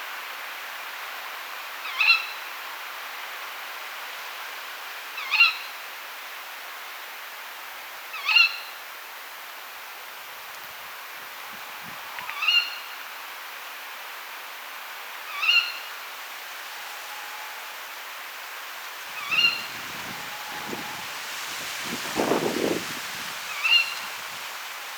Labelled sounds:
Tawny Owl (Strix aluco)
- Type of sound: call